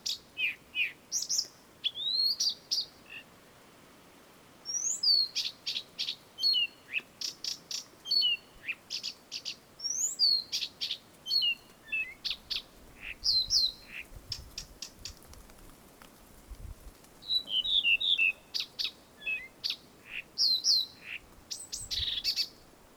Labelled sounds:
Blyth's Reed Warbler (Acrocephalus dumetorum)
- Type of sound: song